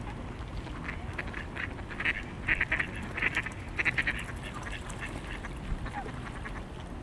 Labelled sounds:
Mallard (Anas platyrhynchos)
- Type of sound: call
- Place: Le Grand Jard (near Châlons-en-Champagne), Marne, Grand Est, France
- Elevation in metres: 80
- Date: 2018-11-25 16:00